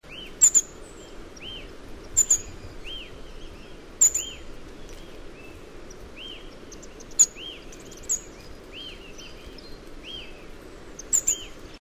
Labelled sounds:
Thorn-tailed Rayadito (Aphrastura spinicauda)
- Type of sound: contact call
- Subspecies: spinicauda
- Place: Parque Alerce Andino, Chile
- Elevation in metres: 130
- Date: 2006-02-04